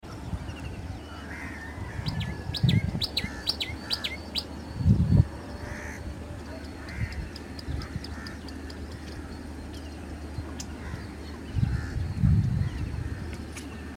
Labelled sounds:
Common Tailorbird (Orthotomus sutorius)
- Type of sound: call, song
- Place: Kovalam, Kanchipuram, Tamil Nadu, India
- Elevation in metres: 0
- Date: 2016-02-19 07:30
- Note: brief loud vocalization from 0:02 to 0:04 heard on this recording (crow in background). A few other sounds which may be calls from other birds. Identified by a friend in Chennai